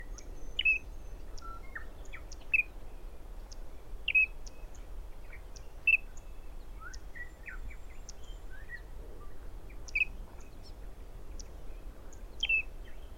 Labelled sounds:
New Zealand Fernbird (Poodytes punctatus)
- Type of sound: call, song
- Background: Tui (Prosthemadera novaeseelandiae)
- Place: Okarito, Westland District, West Coast, New Zealand
- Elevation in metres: 0
- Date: 2018-01-28 07:00